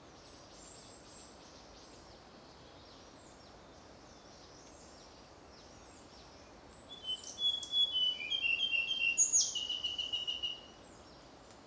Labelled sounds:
Chinese Blue Flycatcher (Cyornis glaucicomans)
- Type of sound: song